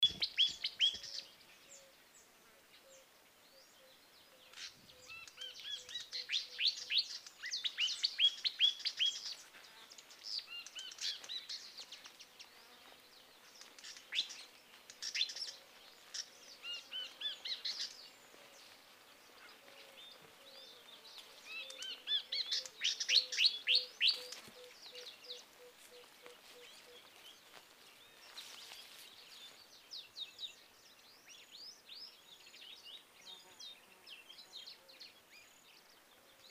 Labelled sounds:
Red-faced Cisticola (Cisticola erythrops)
- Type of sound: duet, song
- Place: Katara Lodge, Kichwamba Escarpment, South of Queen Elizabeth NP, Ankole District, Uganda
- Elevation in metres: 1250
- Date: 2010-06-25 11:44
- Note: birds not seen; not 100% sure of ID, any comments are welcome